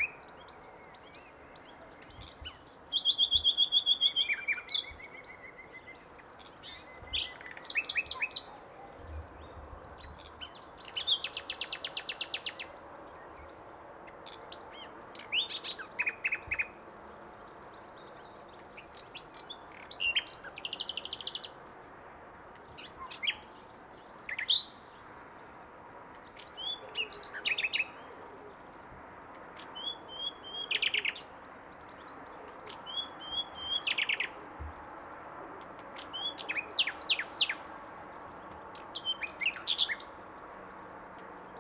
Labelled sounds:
Common Nightingale (Luscinia megarhynchos)
- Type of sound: song